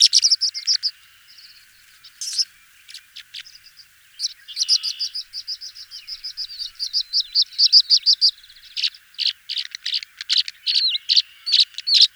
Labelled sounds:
Tree Swallow (Tachycineta bicolor)
- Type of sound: song